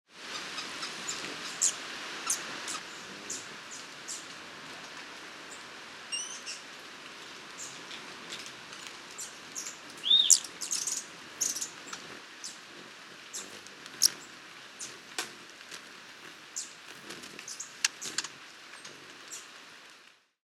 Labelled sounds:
Snowy-bellied Hummingbird (Saucerottia edward)
- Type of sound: call
- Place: Cerro Azul area, Panama
- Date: 2015-02-23 9:00